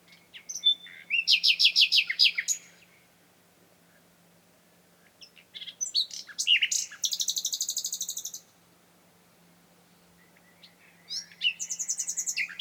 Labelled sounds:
Common Nightingale (Luscinia megarhynchos)
- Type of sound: song